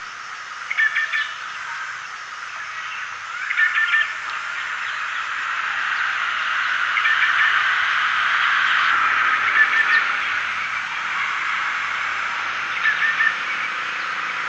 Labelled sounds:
Rufous Treepie (Dendrocitta vagabunda)
- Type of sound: call, song
- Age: adult
- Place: Erasuti N.C., Tinsukia, Assam, India
- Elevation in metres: 140
- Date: 2024-02-10 14:30